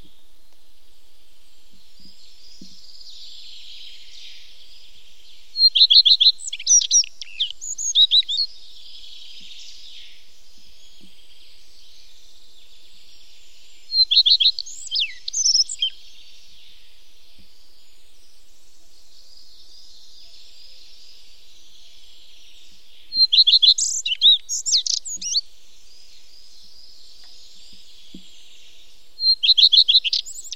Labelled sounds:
Common Redstart (Phoenicurus phoenicurus)
- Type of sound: song